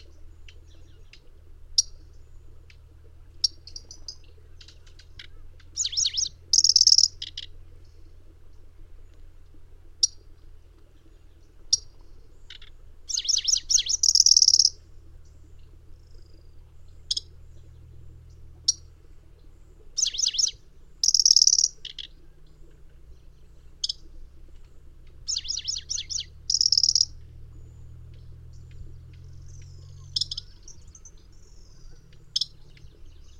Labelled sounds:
Pallas's Grasshopper Warbler (Helopsaltes certhiola)